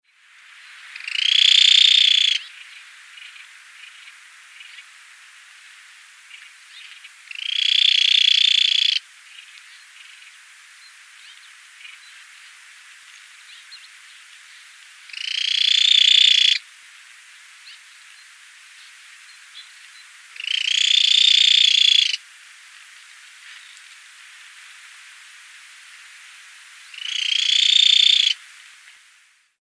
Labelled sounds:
Des Murs's Wiretail (Sylviorthorhynchus desmurii)
- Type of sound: song
- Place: Chile Mar Brava-Quetamahue, IX Region, Chile
- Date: 1999-01-06